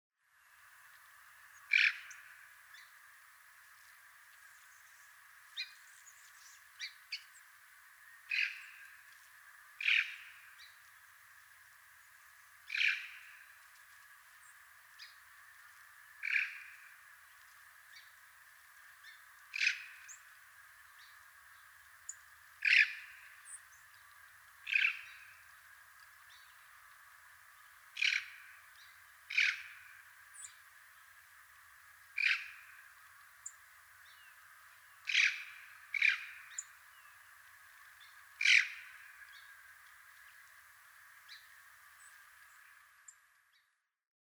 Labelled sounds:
Black-throated Magpie-Jay (Calocitta colliei)
- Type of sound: call
- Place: Bird and Butterfly Garden, Tijuana River Valley Regional Park, San Diego Co, California, United States
- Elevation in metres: 10
- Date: 2012-12-09 07:34